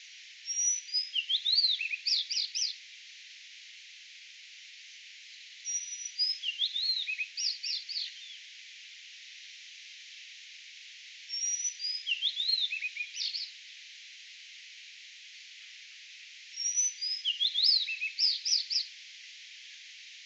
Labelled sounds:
Madagascar Magpie-Robin (Copsychus albospecularis)
- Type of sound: song
- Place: Moramanga, Toamasina, Madagascar
- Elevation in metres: 950
- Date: 2015-11-13 15:30